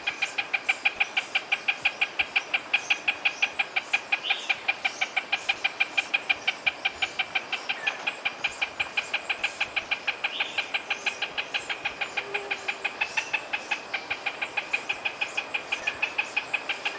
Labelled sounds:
Pinto's Spinetail (Synallaxis infuscata)
- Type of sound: aggressive call